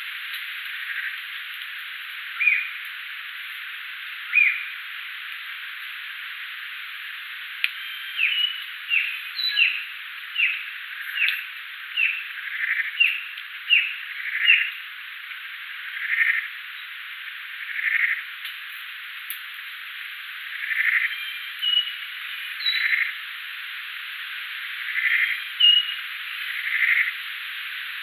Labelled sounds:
Forest Batis (Batis mixta)
- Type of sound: call